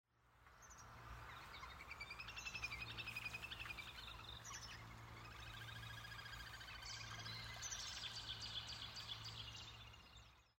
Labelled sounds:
Little Grebe (Tachybaptus ruficollis)
- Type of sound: alarm call, call
- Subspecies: ruficollis
- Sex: female, male
- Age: adult
- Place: Vallès Oriental (near Lliçà d'Amunt), Barcelona, Catalunya, Spain
- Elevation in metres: 110
- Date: 2022-04-14 10:00